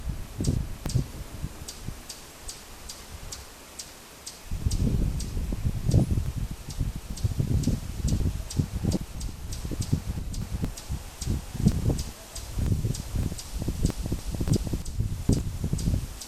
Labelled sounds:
Swallow-tailed Hummingbird (Eupetomena macroura)
- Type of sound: song
- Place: Getúlio Vargas, Getúlio Vargas, Rio Grande do Sul, Brazil
- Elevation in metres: 700
- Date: 2014-06-01 11:49